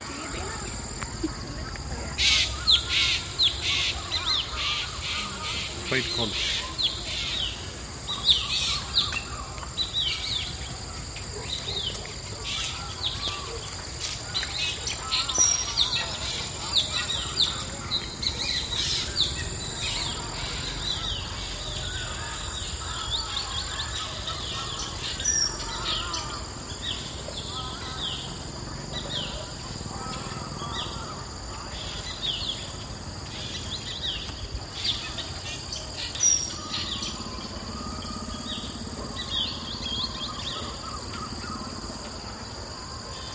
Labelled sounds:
Hair-crested Drongo (Dicrurus hottentottus)
- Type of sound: song
- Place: Dehradun, Dehradun, Uttarakhand, India
- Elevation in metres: 600
- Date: 2019-04-14 19:00
- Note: Five bids were seen chasing around and creating a ruckus